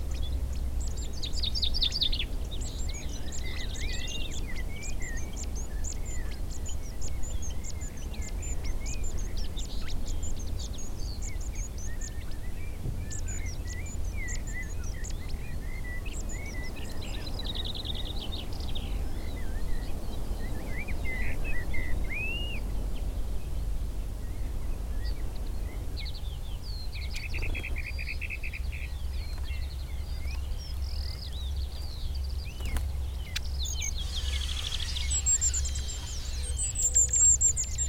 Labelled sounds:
Long-tailed Tit (Aegithalos caudatus)